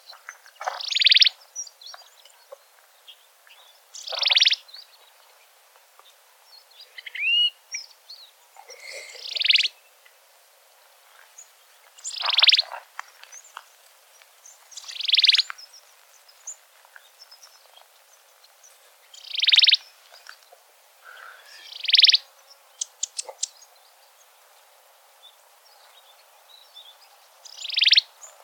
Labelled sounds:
Grey-backed Cisticola (Cisticola subruficapilla)
- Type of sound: song
- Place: Karoopoort, R355, Western Cape, South Africa
- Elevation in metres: 750
- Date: 2018-12-15 06:08